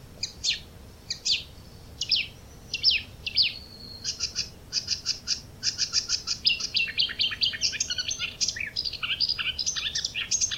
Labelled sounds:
Marsh Warbler (Acrocephalus palustris)
- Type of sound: song